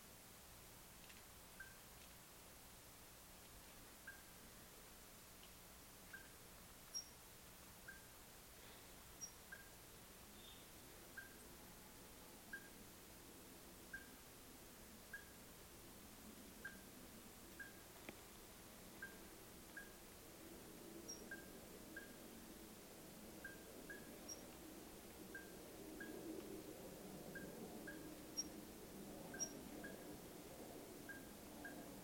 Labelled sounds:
Bluish Flowerpiercer (Diglossa caerulescens)
- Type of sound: call